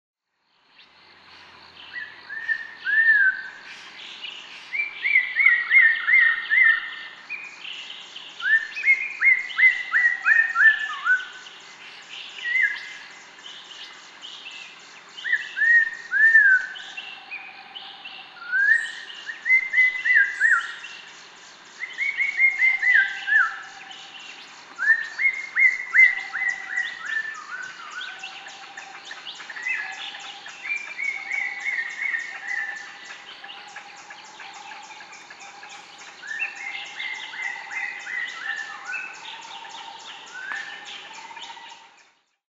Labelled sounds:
Chestnut-hooded Laughingthrush (Pterorhinus treacheri)
- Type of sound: song
- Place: Area around Rafflesia Centre, Crocker Range, Sabah, Borneo, Malaysia
- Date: 2017-02-02 06:15